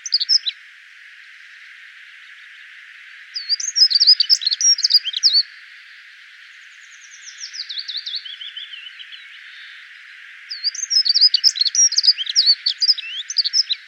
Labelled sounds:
Dunnock (Prunella modularis)
- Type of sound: song